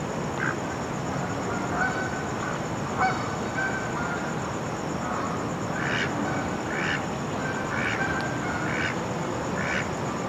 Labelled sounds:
Mallard (Anas platyrhynchos)
- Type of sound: call
- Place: Encanto Park (near Phoenix), Maricopa County, Arizona, United States
- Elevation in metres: 340
- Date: 2019-07-31 05:49
- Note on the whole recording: SONY IC RECORDER MP3 2.0.0 Sennheiser ME 66 Supercardioid Shotgun Microphone 4 Adults; 2 male and 2 female